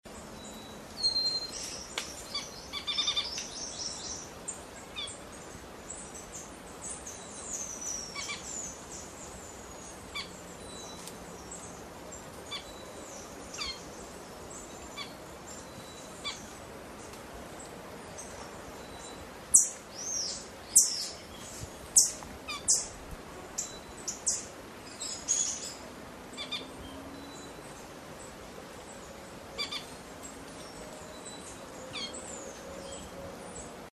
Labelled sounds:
Chestnut-breasted Chlorophonia (Chlorophonia pyrrhophrys)
- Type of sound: call
- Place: Parque Universitario (PUEAR), Universidad Nacional de Loja, Loja, Ecuador
- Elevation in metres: 2200
- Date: 2012-09-08 09:00
- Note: The bird (male) was searching food actively in a tree, three meters in front of my. This is the first time that I see this bird in this place